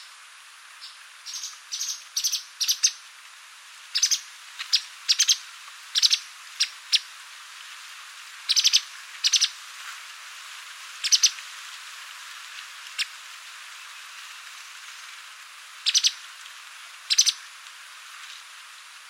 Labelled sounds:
Streaked Spiderhunter (Arachnothera magna)
- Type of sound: call
- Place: Kaeng Krachan National Park, Ban Krang, KM 15-18, Phetchaburi, Thailand
- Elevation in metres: 320
- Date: 2015-02-01 14:00